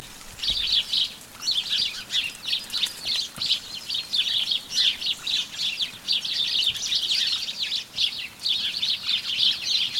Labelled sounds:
House Sparrow (Passer domesticus)
- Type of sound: call, song
- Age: adult
- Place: Great Britain (near Great Massingham), Norfolk, England, United Kingdom
- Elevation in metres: 80
- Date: 2021-01-23 14:30